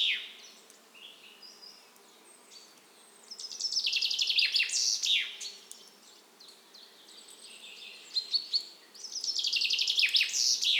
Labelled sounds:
Common Chaffinch (Fringilla coelebs)
- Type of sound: song